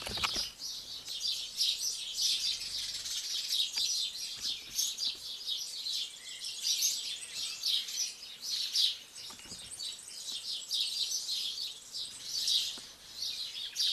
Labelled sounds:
House Sparrow (Passer domesticus)